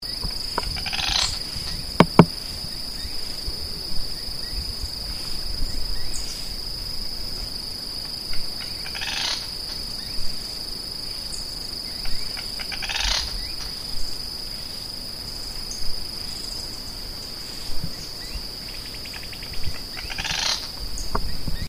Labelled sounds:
Slaty Elaenia (Elaenia strepera)
- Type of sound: song
- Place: A 2 km al W de El Monolito, límite del PN Calilegua, Jujuy, Argentina
- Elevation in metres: 1800
- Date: 2013-01-29 10:30